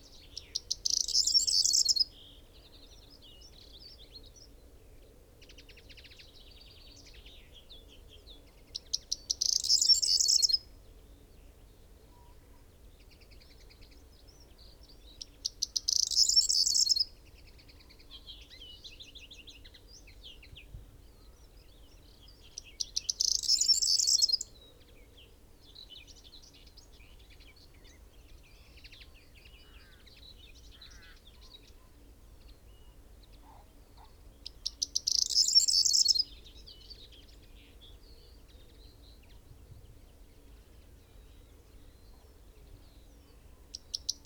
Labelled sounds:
Corn Bunting (Emberiza calandra)
- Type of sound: song